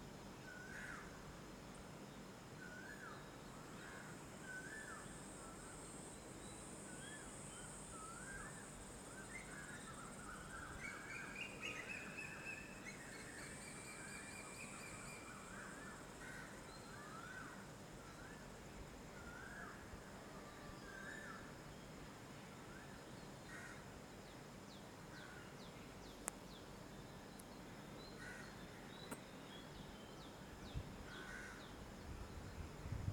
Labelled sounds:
Asian Koel (Eudynamys scolopaceus)
- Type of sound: call